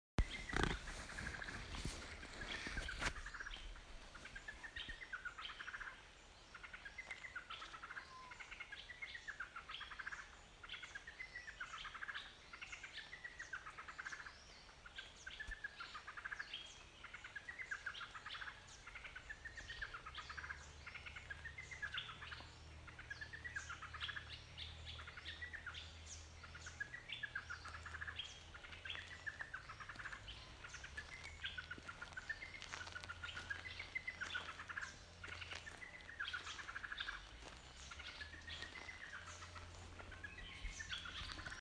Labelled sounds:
Little Greenbul (Eurillas virens)
- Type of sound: call, song
- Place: Dankawalie, Sierra Leone
- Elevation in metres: 424
- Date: 2018-12-03 07:00
- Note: The bird was in the trees above me trilling at about 8 notes each time. There are other background birds